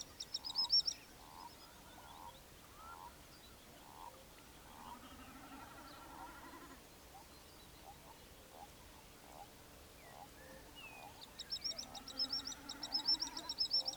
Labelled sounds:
Common Sandpiper (Actitis hypoleucos)